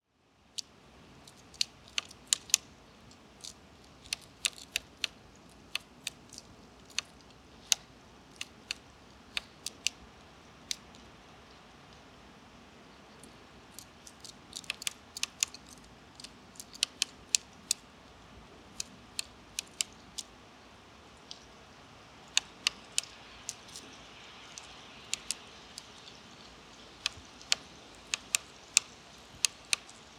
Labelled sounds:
Eurasian Three-toed Woodpecker (Picoides tridactylus)
- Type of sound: pecking
- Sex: female
- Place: Bådahällan, Umeå Municipality, Västerbotten County, Sweden
- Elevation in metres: 0
- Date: 2023-03-31 08:00